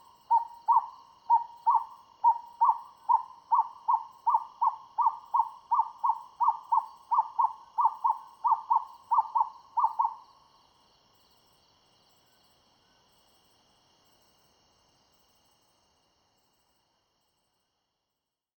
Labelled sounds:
Asian Barred Owlet (Glaucidium cuculoides)
- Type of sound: call